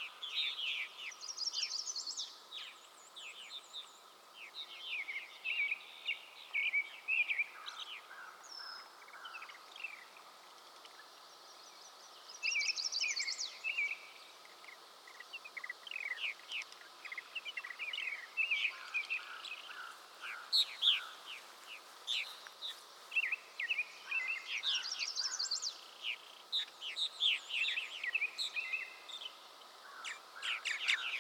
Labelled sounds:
Purple Martin (Progne subis)